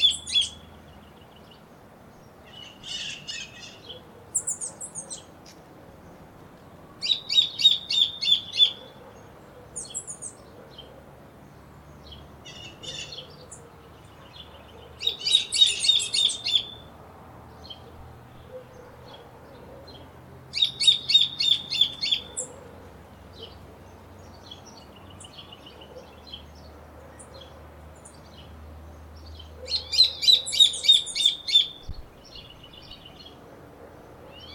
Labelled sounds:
Orange-eyed Thornbird (Phacellodomus erythrophthalmus)
- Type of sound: song